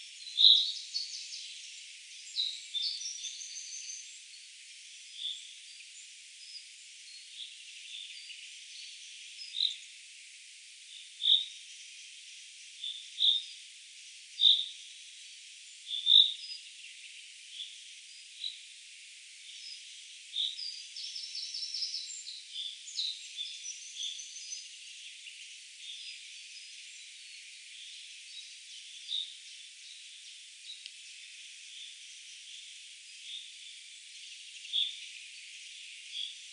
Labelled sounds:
Common Chaffinch (Fringilla coelebs)